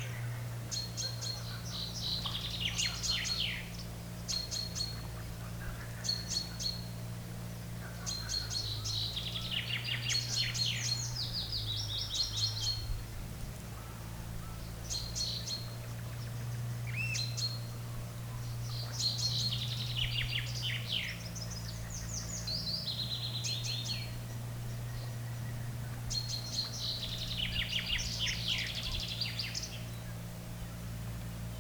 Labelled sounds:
Common Chaffinch (Fringilla coelebs)